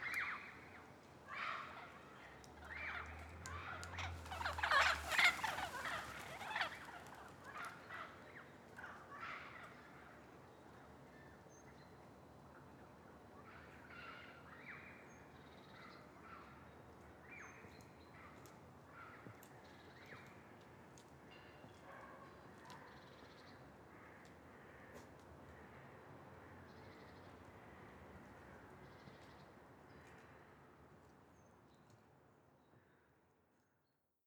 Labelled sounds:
Yellow-headed Amazon (Amazona oratrix)